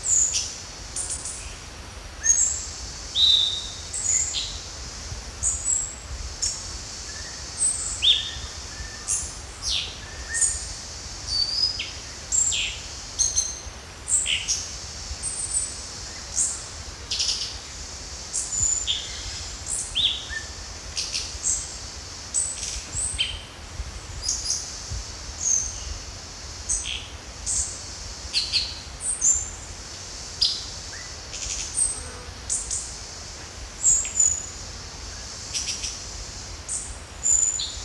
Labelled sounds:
Makira Thrush (Zoothera margaretae)
- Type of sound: song